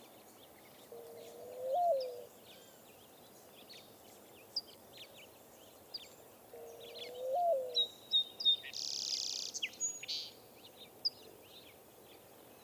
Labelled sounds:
Mourning Dove (Zenaida macroura)
- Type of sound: song